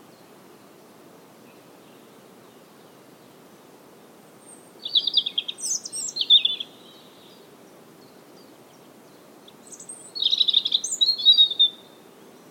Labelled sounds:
European Robin (Erithacus rubecula)
- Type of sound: song